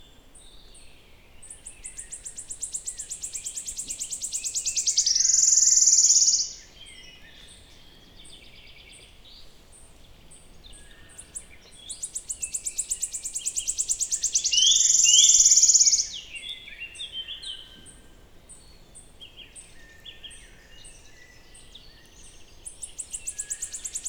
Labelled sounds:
Wood Warbler (Phylloscopus sibilatrix)
- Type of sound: song
- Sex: male
- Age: adult
- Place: Arrondissement de Poitiers (near Vouillé), Vienne, Nouvelle-Aquitaine, France
- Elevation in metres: 140
- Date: 2023-04-30 11:00